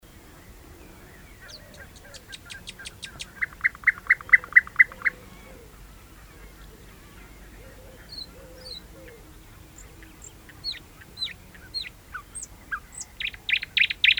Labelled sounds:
Thrush Nightingale (Luscinia luscinia)
- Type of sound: song
- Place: Hallands Väderö, Sweden
- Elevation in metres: 5
- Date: 2023-05-14 20:42